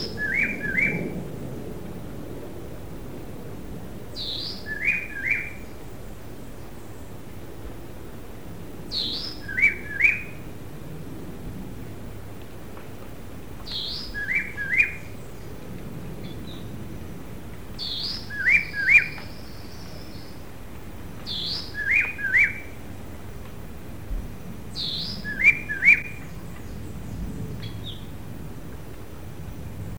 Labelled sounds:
White-breasted Wood Wren (Henicorhina leucosticta)
- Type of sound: song